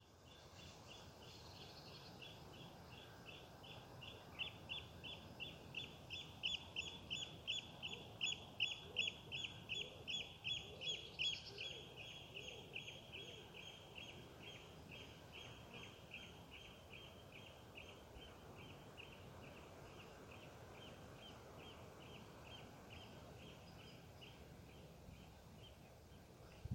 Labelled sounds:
Eurasian Oystercatcher (Haematopus ostralegus)
- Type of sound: flight call
- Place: Stockholm, Stockholm Municipality, Stockholm County, Sweden
- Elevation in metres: 0
- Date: 2023-05-26 08:00